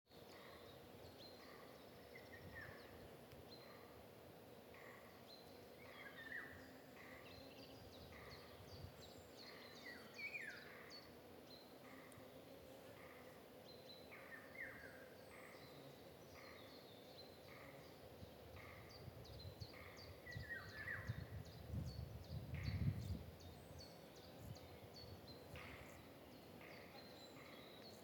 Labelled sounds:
Eurasian Golden Oriole (Oriolus oriolus)
- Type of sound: song
- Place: San Giovanni in Fiore, Province of Cosenza, Calabria, Italy
- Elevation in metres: 950
- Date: 2023-06-09 12:52